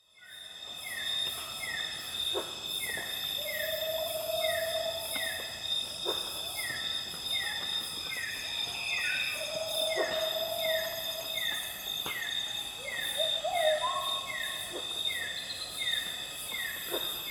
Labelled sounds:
Large Frogmouth (Batrachostomus auritus)
- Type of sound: song
- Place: Ulu Muda, Kedah (nr Earth Lodge), Malaysia
- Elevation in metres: 120
- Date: 2018-03-24 05:30